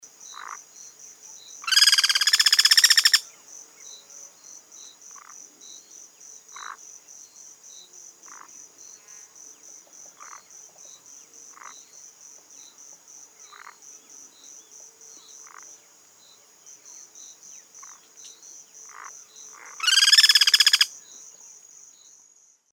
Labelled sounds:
Guira Cuckoo (Guira guira)
- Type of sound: call
- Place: Passo do Lontra, Pantanal de Miranda, MS, Brazil
- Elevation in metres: 90
- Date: 2000-01-15 07:04
- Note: Fazenda Santa Clara. Single bird, alarmed by our appearance